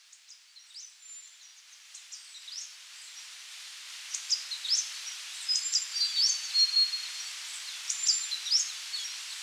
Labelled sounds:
Claudia's Leaf Warbler (Phylloscopus claudiae)
- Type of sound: call
- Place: Wanglang Nature Reserve, Sichuan, China
- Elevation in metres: 2600
- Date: 2022-07-07 06:38